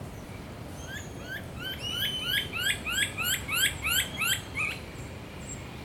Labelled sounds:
Planalto Woodcreeper (Dendrocolaptes platyrostris)
- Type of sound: call
- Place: Alta Floresta Eventos - Av. Samambaia Campus UFGO., Brazil
- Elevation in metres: 800
- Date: 2019-08-23 06:30
- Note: Alta Floresta Eventos - 6:30 da manhã - Ave deixando o pouso em um tronco de arvore seca